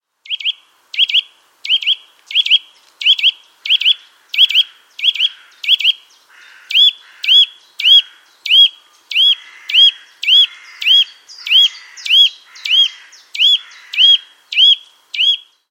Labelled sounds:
Eurasian Nuthatch (Sitta europaea)
- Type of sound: song
- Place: Tromsdalen, Verdal, Nord-Trøndelag, Norway
- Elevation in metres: 260
- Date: 2016-04-23 12:30